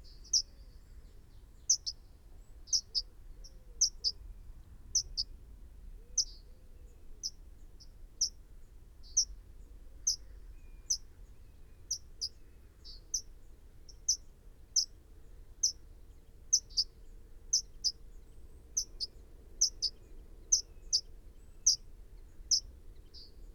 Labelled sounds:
Yellowhammer (Emberiza citrinella)
- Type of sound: call